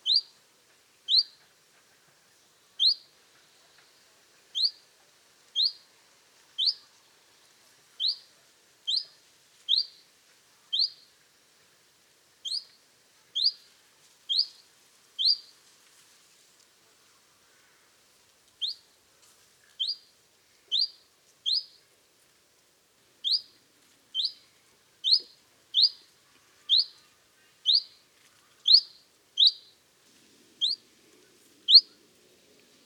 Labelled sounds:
Common Chiffchaff (Phylloscopus collybita)
- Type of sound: call